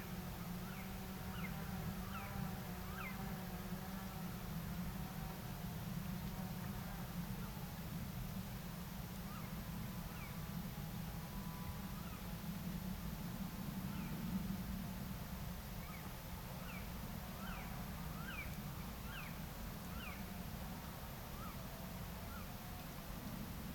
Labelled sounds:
Black Woodpecker (Dryocopus martius)